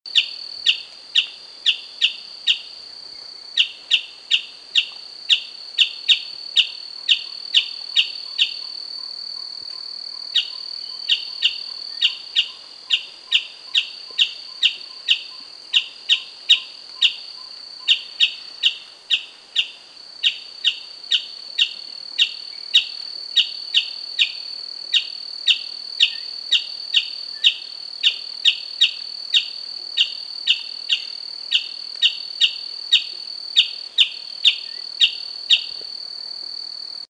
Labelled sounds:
Yellow-whiskered Greenbul (Eurillas latirostris)
- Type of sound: call
- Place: Ruhija, Bwindi Impenetrable Forest, Kisoro, Western Region, Uganda
- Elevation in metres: 2400
- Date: 2012-09-09 17:00
- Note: Calling from a vine tangle on an isloted tree in open ground along roadside before and after playback